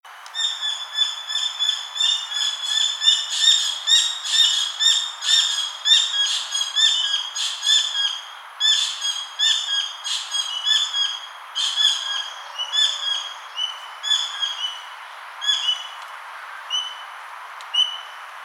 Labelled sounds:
Collared Kingfisher (Todiramphus chloris)
- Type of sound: call
- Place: West Coast Park, Singapore
- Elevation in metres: 10
- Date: 2020-04-02 10:38